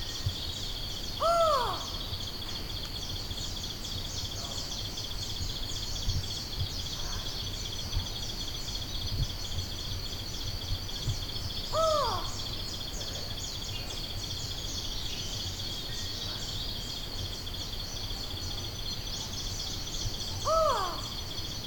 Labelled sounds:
Giant Scops Owl (Otus gurneyi)
- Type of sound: song